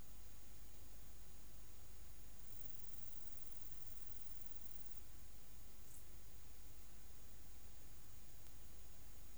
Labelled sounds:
Pyrenean Bush-cricket (Antaxius hispanicus)
- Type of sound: calling song
- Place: Lerida, Caldas de Bohi (Aigües Tortes), Spain
- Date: 1984-08-27